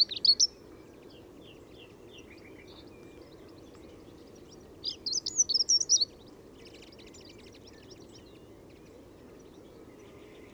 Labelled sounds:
Dunnock (Prunella modularis)
- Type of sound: song